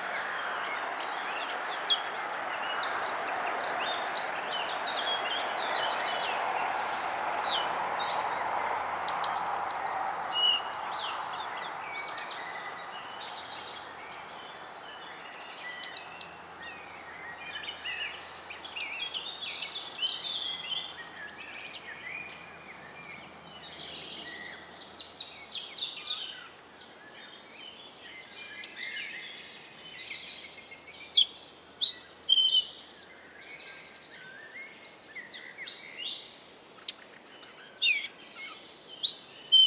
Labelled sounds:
Collared Flycatcher (Ficedula albicollis)
- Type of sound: song